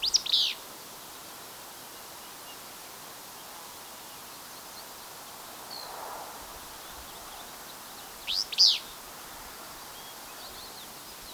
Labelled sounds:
Willow Flycatcher (Empidonax traillii)